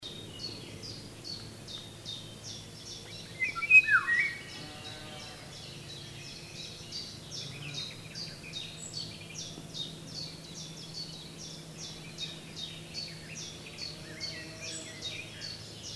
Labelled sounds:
Eurasian Golden Oriole (Oriolus oriolus)
- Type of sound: call, song
- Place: La Grande Bougreliére, Pays de la Loire, France
- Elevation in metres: 100
- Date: 2010-07-15 06:10